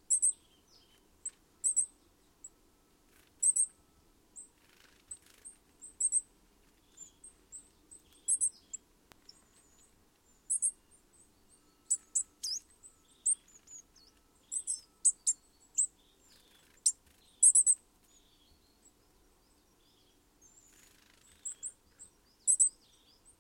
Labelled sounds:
European Crested Tit (Lophophanes cristatus)
- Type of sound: call